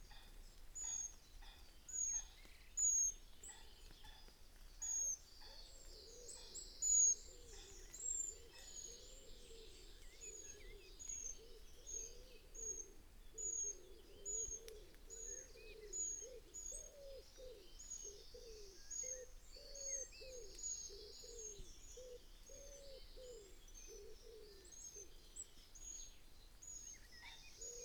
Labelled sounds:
Eurasian Treecreeper (Certhia familiaris)
- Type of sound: call
- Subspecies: britannica
- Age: juvenile
- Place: Ryedale District (near West Lutton), North Yorkshire, England, United Kingdom
- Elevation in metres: 100
- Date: 2021-07-04 07:15